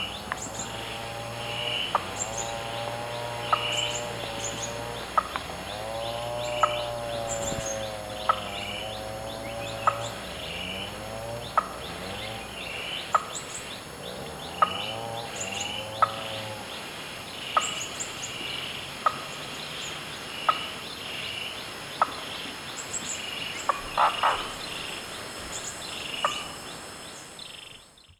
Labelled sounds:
Red-billed Malkoha (Zanclostomus javanicus)